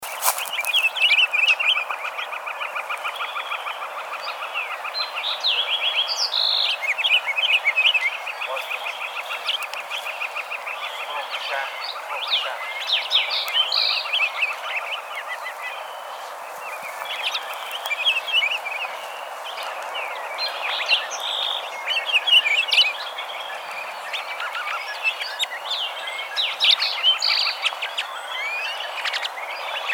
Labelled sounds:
Pine Grosbeak (Pinicola enucleator)
- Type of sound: call, song
- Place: S of Gould, Jackson Co., Colorado, United States
- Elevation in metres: 2650
- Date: 2012-04-22 17:15
- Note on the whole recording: Natural vocalizations (song, subsong, and calls) of a male perched about 5m in Lodgepole Pine near feeders by Salix-edged creek. Some loud Carpodacus cassini calls overlapping